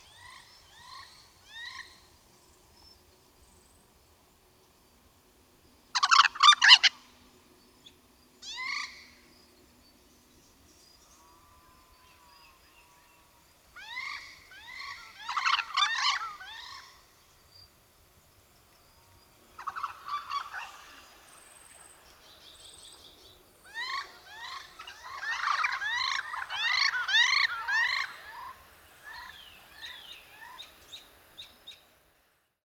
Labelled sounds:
White-necked Crow (Corvus leucognaphalus)
- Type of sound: call